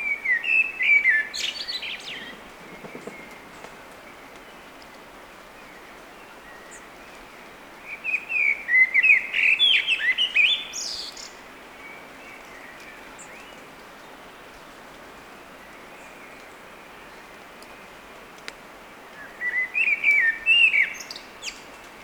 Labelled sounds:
Common Blackbird (Turdus merula)
- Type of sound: song